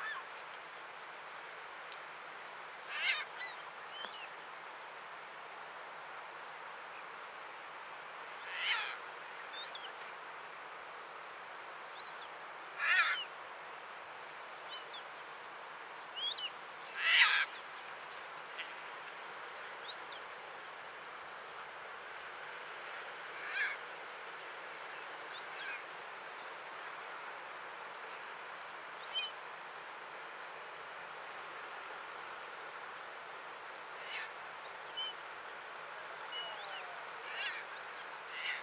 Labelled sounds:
Caspian Tern (Hydroprogne caspia)